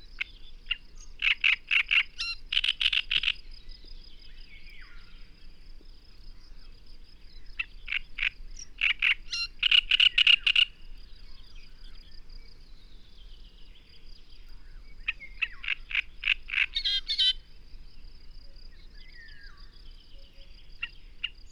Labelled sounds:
Great Reed Warbler (Acrocephalus arundinaceus)
- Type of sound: song